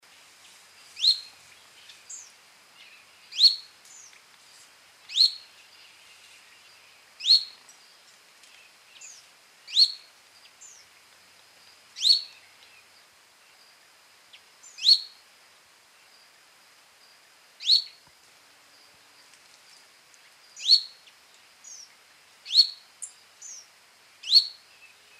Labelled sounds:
Yellow-olive Flatbill (Tolmomyias sulphurescens)
- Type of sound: call
- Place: Achira, Samaipata, Santa Cruz, Bolivia
- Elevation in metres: 1830
- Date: 2021-02-18 16:00
- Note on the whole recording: DCB 820-16